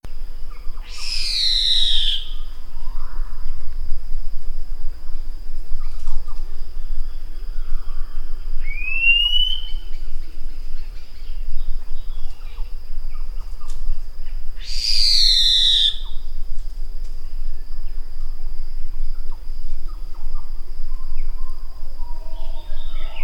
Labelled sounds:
Northern Scrub Robin (Drymodes superciliaris)
- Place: Lockhart, Cook Shire, Queensland, Australia
- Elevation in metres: 40
- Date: 2008-11-17 06:30
- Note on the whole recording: Bird was walking on ground along drainage ditch beside track in rainforest